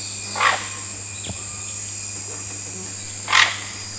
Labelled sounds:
Casqued Oropendola (Cacicus oseryi)
- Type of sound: call
- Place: Cocha Cashu Biological Station, Manu National Park, Peru
- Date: 2001-09-02
- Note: three flight calls. Habitat: Evergreen lowland forest, Flood plain forest. Ref: CC9B681